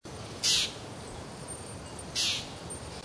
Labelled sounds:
Black Drongo (Dicrurus macrocercus)
- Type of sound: call
- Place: Tambon Kui Nuea, Amphoe Kui Buri, Chang Wat Prachuap Khiri Khan, Thailand
- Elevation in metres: 0
- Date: 2017-11-04 07:00